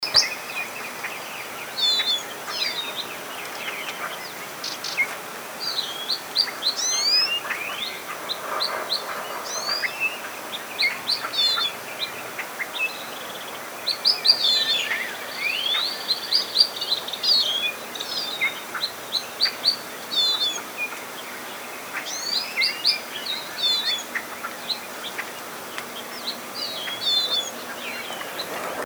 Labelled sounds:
Lesser Goldfinch (Spinus psaltria)
- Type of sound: song
- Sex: male
- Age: adult
- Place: La Paz, Departamento de La Paz, Honduras
- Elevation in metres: 600
- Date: 2020-06-22 06:00
- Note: Grabado en las lagunas de oxidación de La Paz, micrófono utilizado: Sennheiser ME66/K6 con windshield Auray WSS-2012 conectado a una Olympus LS-P4